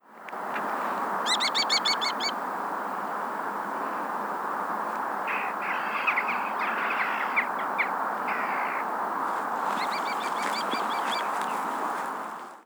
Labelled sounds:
Common Kestrel (Falco tinnunculus)
- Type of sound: alarm call
- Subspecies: tinnunculus
- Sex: male
- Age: adult
- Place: King's Lynn and West Norfolk District (near Bawsey), Norfolk, England, United Kingdom
- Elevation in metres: 10
- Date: 2021-04-17 10:00
- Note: Pair nesting on church ruins, male was patrolling the area